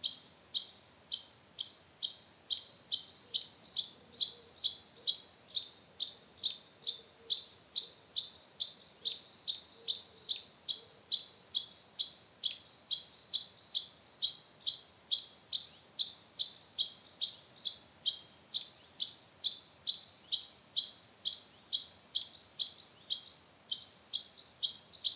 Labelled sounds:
European Pied Flycatcher (Ficedula hypoleuca)
- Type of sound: alarm call